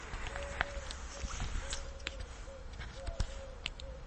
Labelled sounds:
Eurasian Collared Dove (Streptopelia decaocto)
- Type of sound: song
- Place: Gmina Kęty (near Kęty), Powiat oświęcimski, Małopolskie, Poland
- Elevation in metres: 280
- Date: 2022-02-15 14:10